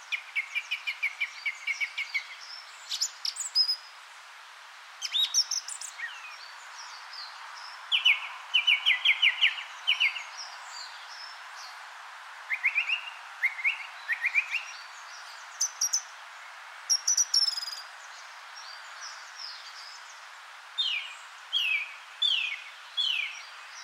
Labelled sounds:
Song Thrush (Turdus philomelos)
- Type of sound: song